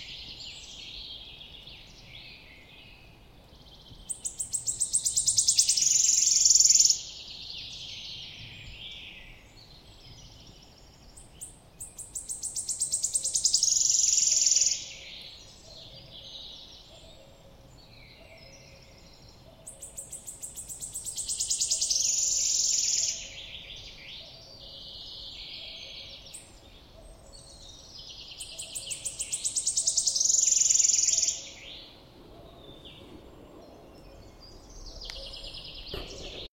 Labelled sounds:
Wood Warbler (Phylloscopus sibilatrix)
- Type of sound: song